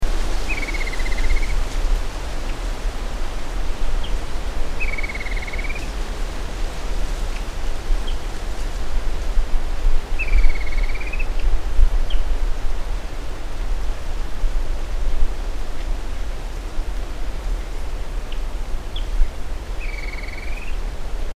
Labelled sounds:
Caatinga Antwren (Herpsilochmus sellowi)
- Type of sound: call
- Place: Margem esquerda rio Tocantins, Porto Nacional - TO, Brazil
- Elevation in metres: 266
- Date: 2012-09-25 07:10
- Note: Submitted to AO 2012. Recorded in white land forest (campinarana/carrasco)